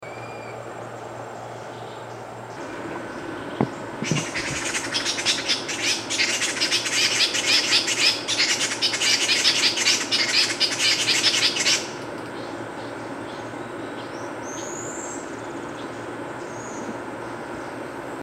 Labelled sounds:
Band-backed Wren (Campylorhynchus zonatus)
- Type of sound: song
- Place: La Selva, Sarapiqui, Heredia, Costa Rica
- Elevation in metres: 70
- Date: 2019-07-19 07:30